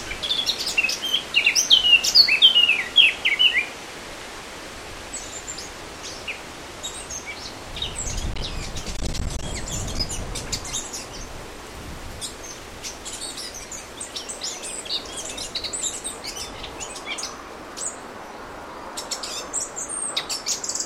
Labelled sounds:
Eurasian Blackcap (Sylvia atricapilla)
- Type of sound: song